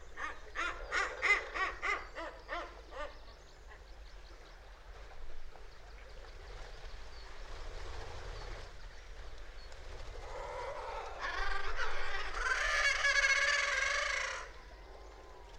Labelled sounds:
Common Murre (Uria aalge)
- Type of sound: call